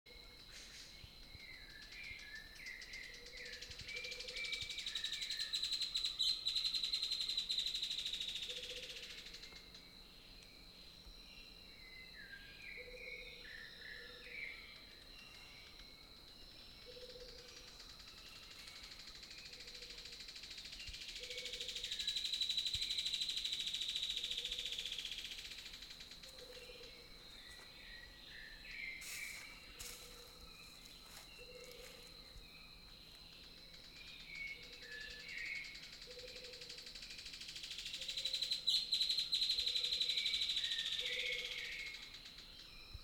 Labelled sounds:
Olivaceous Woodcreeper (Sittasomus griseicapillus)
- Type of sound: call
- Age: adult
- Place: Poço Preto trail, Iguaçu NP, Parana state, Brazil
- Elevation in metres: 220
- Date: 2020-10-04 06:28